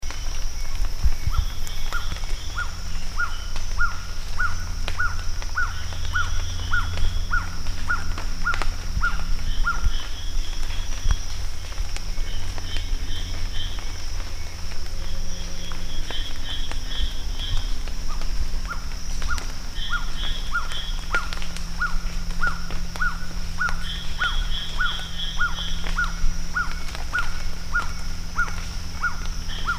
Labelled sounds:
Amazonian Trogon (Trogon ramonianus)
- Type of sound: song
- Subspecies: ramonianus
- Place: Fazenda Marandu, Juína, Mato Grosso, Brazil
- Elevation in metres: 320
- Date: 2012-01-17 08:00